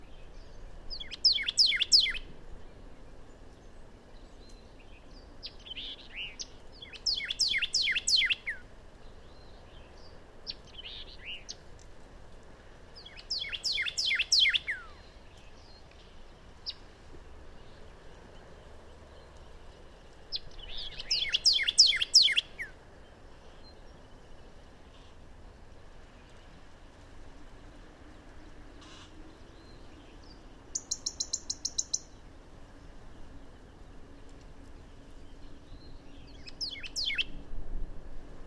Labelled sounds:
Pyrrhuloxia (Cardinalis sinuatus)
- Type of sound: call, song
- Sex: male
- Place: General Bravo, Nuevo León, Mexico
- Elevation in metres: 260
- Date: 2017-05-11 16:00